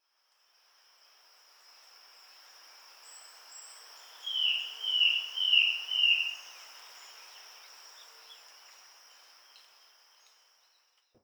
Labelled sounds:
Blue-lored Antbird (Percnostola immaculata)
- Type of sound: song
- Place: Hotel Tinamú Birding Nature Reserve, Colombia
- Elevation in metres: 1200
- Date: 2022-07-10 07:09